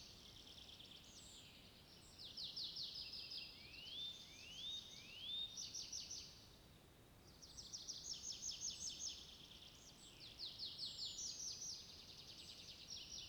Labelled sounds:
Tree Pipit (Anthus trivialis)
- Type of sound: song